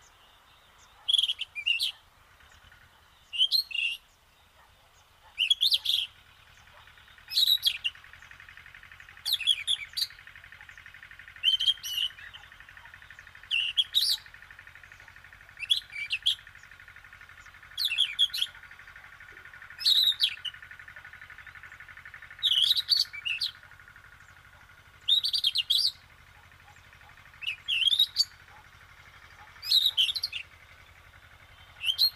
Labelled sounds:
Rufous-tailed Scrub Robin (Cercotrichas galactotes)
- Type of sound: song